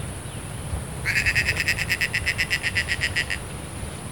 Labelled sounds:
Snail Kite (Rostrhamus sociabilis)
- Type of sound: call, song
- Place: VPNN Isla de Salamanca, Colombia
- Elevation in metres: 0
- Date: 2018-02-19 09:20